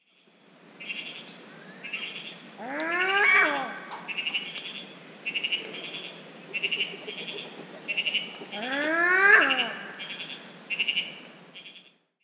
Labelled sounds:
Maned Duck (Chenonetta jubata)
- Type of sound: call
- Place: Old Mill Dam, Dryandra Woodland, Western Australia, Australia
- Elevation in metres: 320
- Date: 2017-07-25 05:30